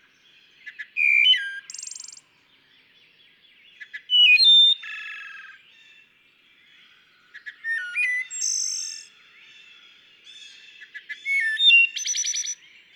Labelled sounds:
Wood Thrush (Hylocichla mustelina)
- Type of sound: dawn song